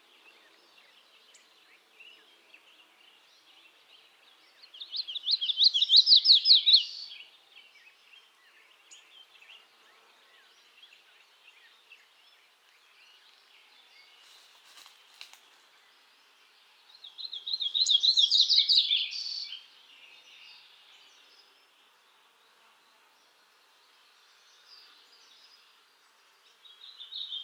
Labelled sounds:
Painted Whitestart (Myioborus pictus)
- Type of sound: song